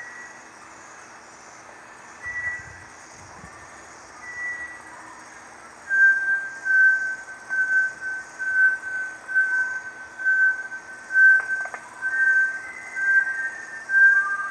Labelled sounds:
Bartlett's Tinamou (Crypturellus bartletti)